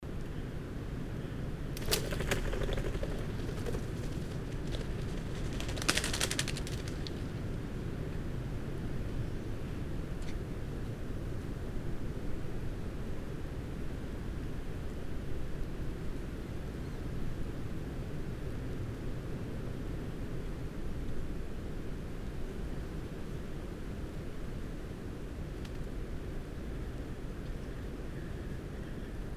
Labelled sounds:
Common Pheasant (Phasianus colchicus)
- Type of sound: alarm call, call, flight call, wing beats
- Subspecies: colchicus
- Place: Ryedale District (near West Lutton), North Yorkshire, England, United Kingdom
- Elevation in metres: 100
- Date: 2020-12-03 07:47